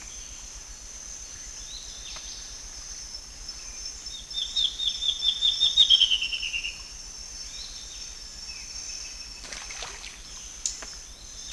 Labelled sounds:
Rufous-faced Antbird (Myrmelastes rufifacies)
- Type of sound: song